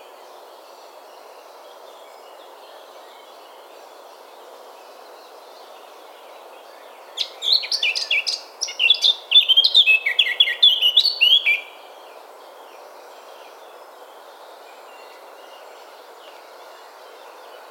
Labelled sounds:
Eurasian Blackcap (Sylvia atricapilla)
- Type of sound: song